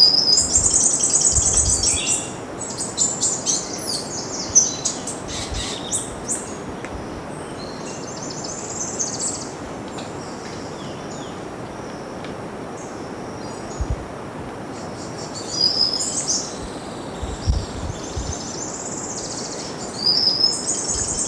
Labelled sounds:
Slate-colored Seedeater (Sporophila schistacea)
- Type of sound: song